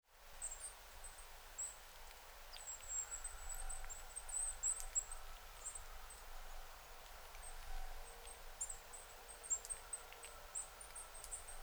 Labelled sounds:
Goldcrest (Regulus regulus)
- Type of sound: call
- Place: Gmina Lipowiec Kościelny (near Mława), mławski, mazowieckie, Poland
- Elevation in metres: 170
- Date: 2017-01-28 09:30